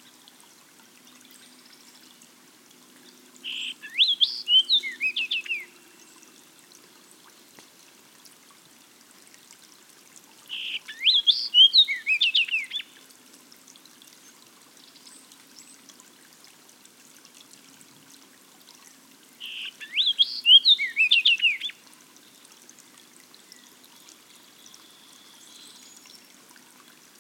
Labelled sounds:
Red Fox Sparrow (Passerella iliaca)
- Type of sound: song